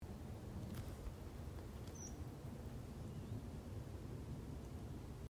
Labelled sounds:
Yellow-browed Warbler (Phylloscopus inornatus)
- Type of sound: call
- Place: Den Helder, Den Helder, Noord-Holland, Netherlands
- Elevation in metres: 0
- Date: 0202-10-05 09:10